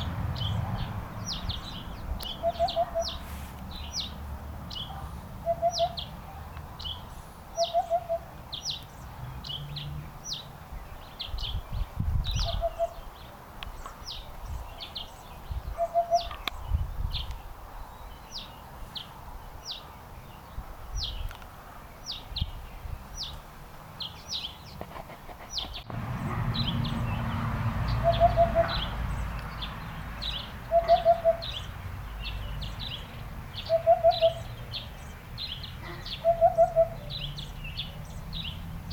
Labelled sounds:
African Hoopoe (Upupa africana)
- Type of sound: call